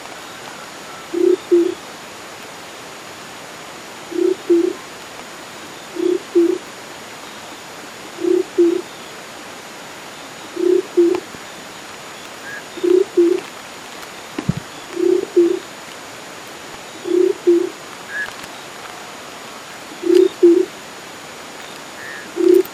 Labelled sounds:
Nacunda Nighthawk (Chordeiles nacunda)
- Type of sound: song